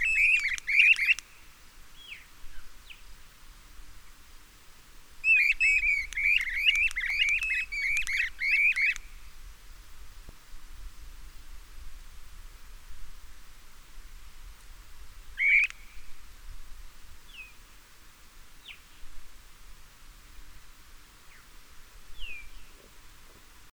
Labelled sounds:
Streamer-tailed Tyrant (Gubernetes yetapa)
- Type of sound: duet